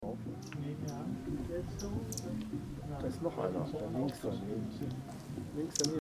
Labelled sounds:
Rivoli's Hummingbird (Eugenes fulgens)
- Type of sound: call
- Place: Posada Barrancas - Copper Canyon, Mexico
- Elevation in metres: 2300
- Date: 2013-02-26 13:00
- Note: bird calling close to Hummingbird feeder at Hotel Mirador Copper Canyon - recording disturbed by german tourist talking